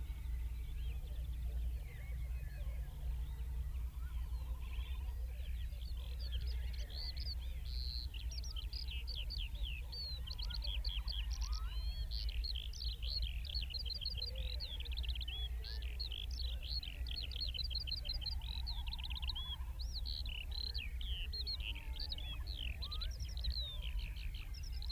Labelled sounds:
Black Grouse (Lyrurus tetrix)